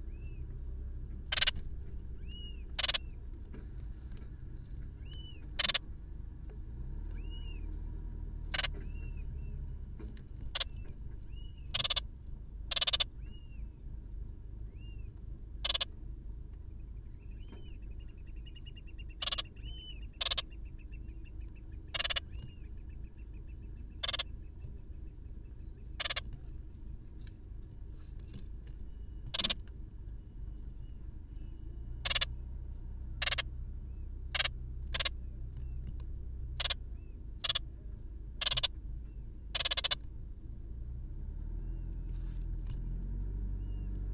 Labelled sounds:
Streak-backed Oriole (Icterus pustulatus)
- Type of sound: call